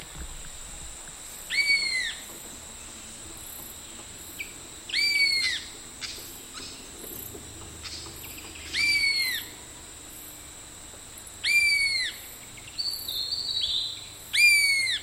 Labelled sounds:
Black-and-yellow Broadbill (Eurylaimus ochromalus)
- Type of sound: song
- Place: Menanggol tributary, Lower Kinabatangan River, Sabah, Borneo, Malaysia
- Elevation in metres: 10
- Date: 2013-08-21 08:00